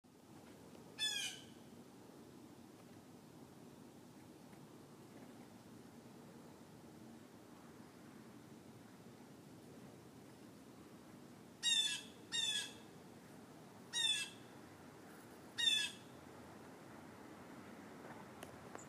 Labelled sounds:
Blue Jay (Cyanocitta cristata)
- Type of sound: call
- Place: Sharon, Norfolk County, Massachusetts, United States
- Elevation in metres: 70
- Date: 2016-12-19 08:00